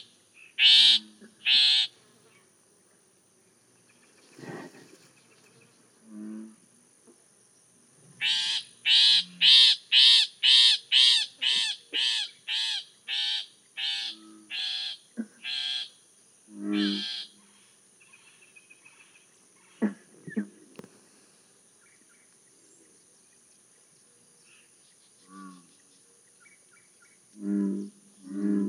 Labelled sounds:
Loggerhead Shrike (Lanius ludovicianus)
- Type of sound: call